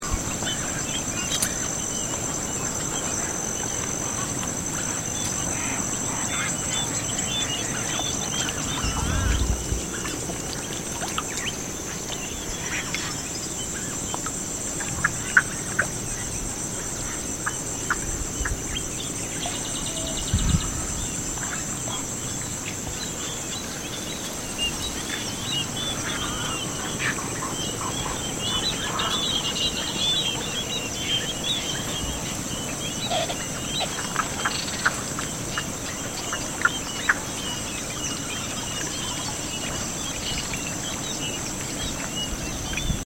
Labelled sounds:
Chestnut Munia (Lonchura atricapilla)
- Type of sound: call
- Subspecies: jagori
- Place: Luzon; Candaba Swamp, Philippines
- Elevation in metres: 9
- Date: 2009-12-06